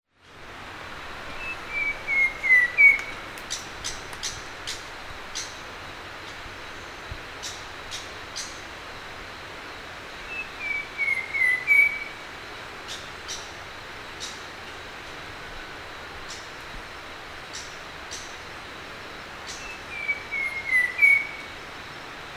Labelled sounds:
Red-crowned Ant Tanager (Habia rubica)
- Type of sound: call, song
- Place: Hotel El Puente, Villa Tunari, Cochabamba, Bolivia
- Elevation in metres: 340
- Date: 2014-07-14 07:55
- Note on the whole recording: Natural vocalizations given by a group of 3-4 birds moving through dense secondary forest understory with heliconias and fishtail palms. Not a lot of bird vocalization this morning. Light filter applied to mitigate some river noise